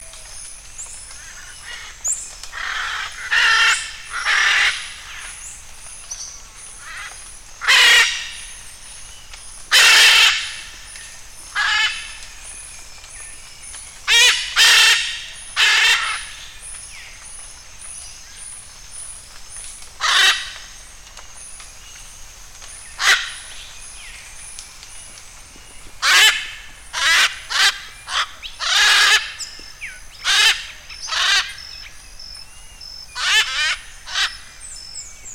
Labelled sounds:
Blue-and-yellow Macaw (Ara ararauna)
- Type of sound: flight call
- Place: Caño Colorado, Monagas, Venezuela
- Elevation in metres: 0
- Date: 1994-03-31
- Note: ID certainty 100%. (Archiv. tape 8 side B track 15 seq. A)